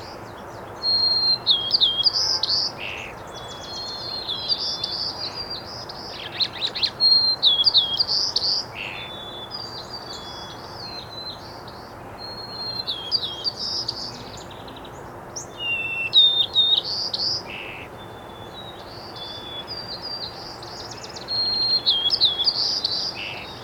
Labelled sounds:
White-crowned Sparrow (Zonotrichia leucophrys)
- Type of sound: song